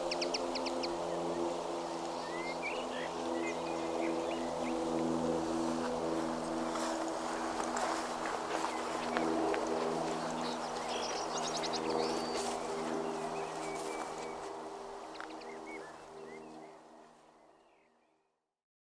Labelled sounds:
Common Linnet (Linaria cannabina)
- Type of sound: song